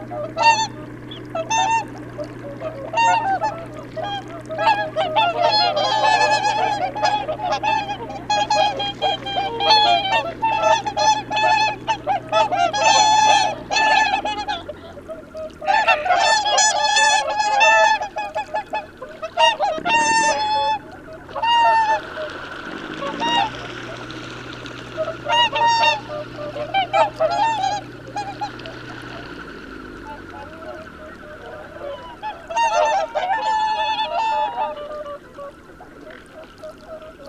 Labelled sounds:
Whooper Swan (Cygnus cygnus)
- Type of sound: song